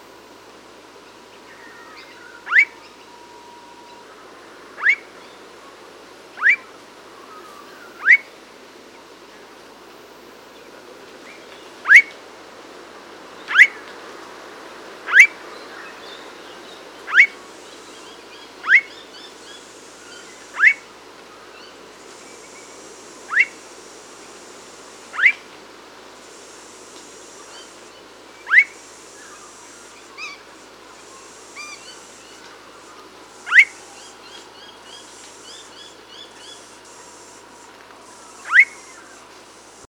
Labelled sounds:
Blue-faced Honeyeater (Entomyzon cyanotis)
- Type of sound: Call